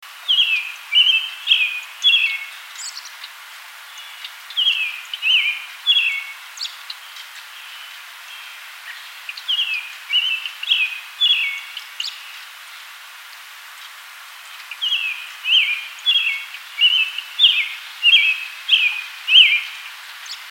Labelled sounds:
American Robin (Turdus migratorius)
- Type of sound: song
- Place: 2310 North Wygant Street, North Portland, Multnomah County, Oregon, United States
- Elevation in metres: 60
- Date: 2019-04-13 20:13